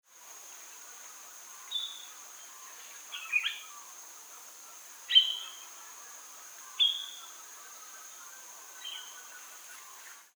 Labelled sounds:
Purple-headed Starling (Hylopsar purpureiceps)
- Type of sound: call, flight call
- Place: Sempaya, Semuliki National Park, Bundibugyo, Western Region, Uganda
- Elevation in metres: 700
- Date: 2015-03-08 10:01
- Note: One individual calling from the top of a tree and flying away. Habitat: secondary evergreen forest